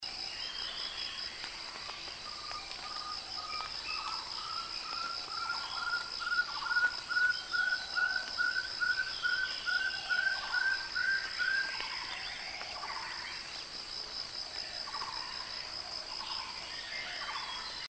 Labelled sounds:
Taiwan Partridge (Arborophila crudigularis)
- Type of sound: song
- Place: Huben, Taiwan
- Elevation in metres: 270
- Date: 2009-04-23 06:00